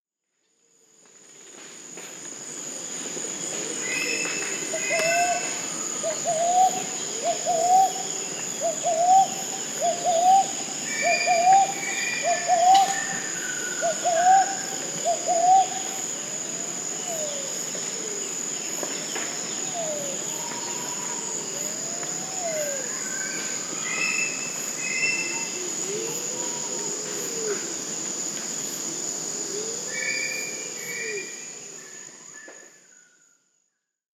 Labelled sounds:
Sultan's Cuckoo-Dove (Macropygia doreya)
- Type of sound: song
- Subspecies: albiceps
- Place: Weda, Central Halmahera, North Maluku, Indonesia
- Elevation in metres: 80
- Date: 2019-09-01 08:30